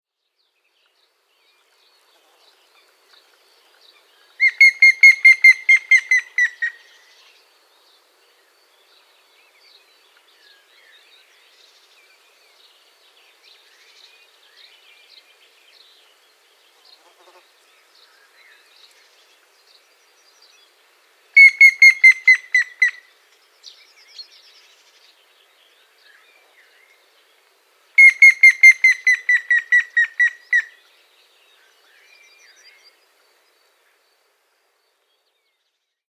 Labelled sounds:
Grey-headed Woodpecker (Picus canus)
- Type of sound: song
- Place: Walheim, Baden-Württemberg, Germany
- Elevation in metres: 260
- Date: 2014-05-05